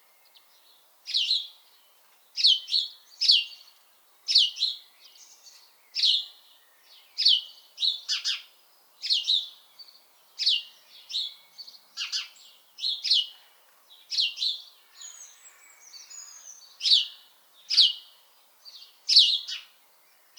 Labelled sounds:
House Sparrow (Passer domesticus)
- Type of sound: song